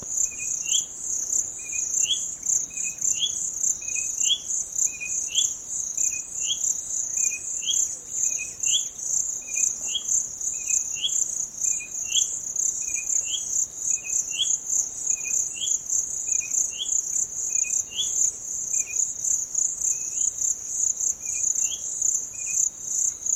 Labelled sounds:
White-browed Robin-Chat (Cossypha heuglini)
- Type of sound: song
- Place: Brindavan River Camp, Zambezi River, Zambia
- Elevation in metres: 360
- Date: 2015-07-13 16:00